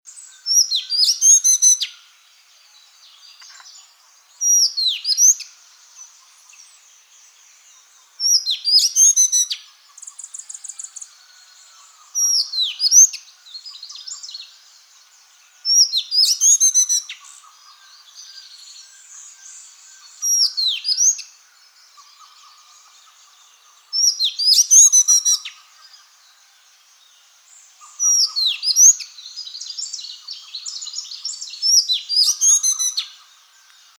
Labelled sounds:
Madagascar Magpie-Robin (Copsychus albospecularis)
- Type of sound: song
- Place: Ifaty, Moosa park, Madagascar
- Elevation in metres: 10
- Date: 2012-11-08